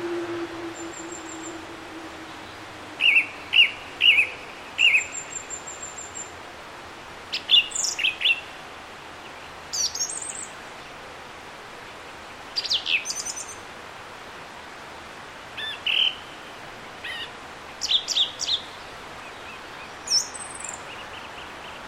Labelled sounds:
Song Thrush (Turdus philomelos)
- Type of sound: song